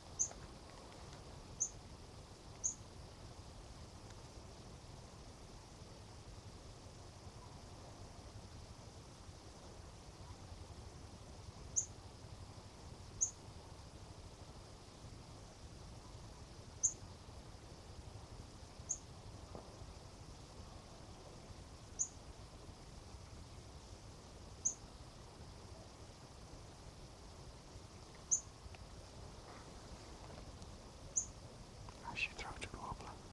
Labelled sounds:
Ashy-throated Warbler (Phylloscopus maculipennis)
- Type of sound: call